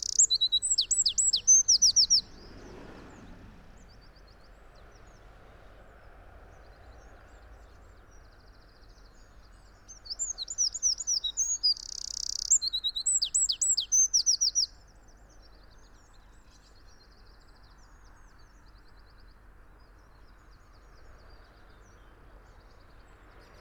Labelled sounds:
Eurasian Wren (Troglodytes troglodytes)
- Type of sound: song